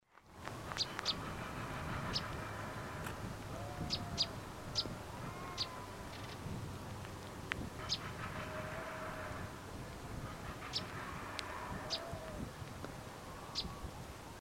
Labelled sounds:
Tickell's Leaf Warbler (Phylloscopus affinis)
- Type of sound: call
- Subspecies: occisinensis
- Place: Hainan Tibetan Autonomous Prefecture, Qinghai, China
- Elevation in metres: 3000
- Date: 2023-05-25 15:36